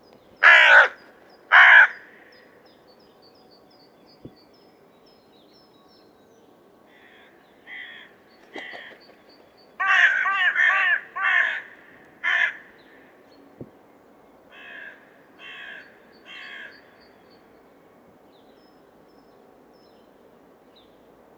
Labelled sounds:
Hooded Crow (Corvus cornix)
- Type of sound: call
- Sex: female, male
- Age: adult
- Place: Berlin-Kreuzberg, Germany
- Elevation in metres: 40
- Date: 2024-03-13 07:00
- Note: Hooded crow (Corvus cornix): A Hooded crow couple ("L.C." / f & "Ryan" / m) caws. Urban park enviroment with maple, poplar, basswood and plane trees, and also some bushes and lawns. OM System LS-P5; Gain: 5 dB; NR: -12 dB; HPF and LPF not applied; SNR-Quality: A (53 dB ISO /ITU). Weather: 7° C, light wind sw, fair, hazy sky